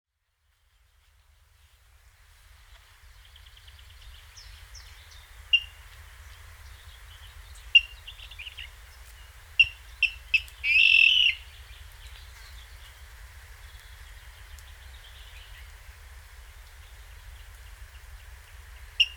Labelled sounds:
Water Rail (Rallus aquaticus)
- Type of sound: call
- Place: Batterivej, Nordstrand, Skagen, Frederikshavn Municipality, North Denmark Region, Denmark
- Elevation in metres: 0
- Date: 2023-06-06 07:30
- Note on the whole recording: Sitting in the reed bed. Coastal wetland with a good Water Rail breeding population. Presumably an unpaired male calling. An unusual voice from sitting bird, more frequently heard from flying birds in the night. Called with a complete baby pig scream song only once